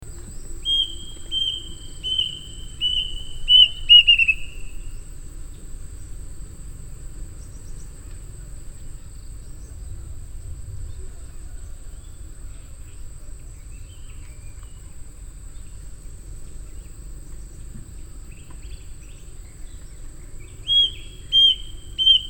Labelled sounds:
Plaintive Cuckoo (Cacomantis merulinus)
- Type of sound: song
- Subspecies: querulus
- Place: Cát Tiên National Park, Tân Phú, Dong Nai, Vietnam
- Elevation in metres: 140
- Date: 2017-02-03 14:29